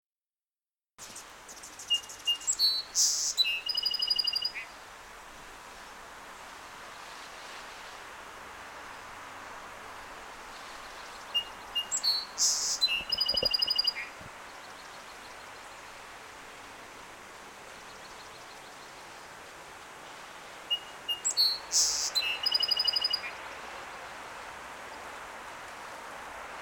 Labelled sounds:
Song Sparrow (Melospiza melodia)
- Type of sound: song
- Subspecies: hummingbird
- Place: San Francisco Botanical Garden, United States
- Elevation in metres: 70
- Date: 2023-04-13 09:00
- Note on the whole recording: Recorded with my ZOOM H5 Handy Recorder and High Pass Filter applied with Audacity The first sound in the recording is from a humming bird, last for 1 second or so. The humming bird was sitting in the same tree as the Song Sparrow